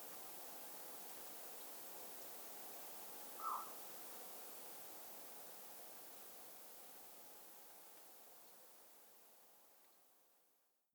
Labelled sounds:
Eurasian Bittern (Botaurus stellaris)
- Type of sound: flight call